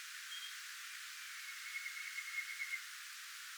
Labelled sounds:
Little Grebe (Tachybaptus ruficollis)
- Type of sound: flight call
- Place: tuin Guus, Laplacestraat Amsterdam, Netherlands
- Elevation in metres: 0
- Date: 2019-05-11 03:15
- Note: uttered twice in 23 seconds. edited